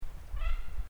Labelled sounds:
Mandarin Duck (Aix galericulata)
- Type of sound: flight call
- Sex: female
- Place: Great Britain (near Empingham), Rutland, England, United Kingdom
- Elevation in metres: 70
- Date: 2022-01-25 14:00
- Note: Call from bird flushed from bank of pond